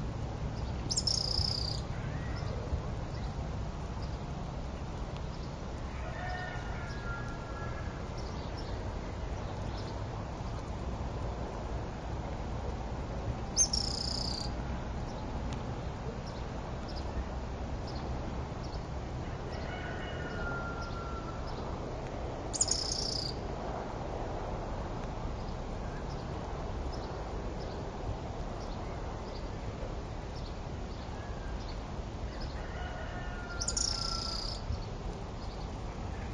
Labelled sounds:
Straneck's Tyrannulet (Serpophaga griseicapilla)
- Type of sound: song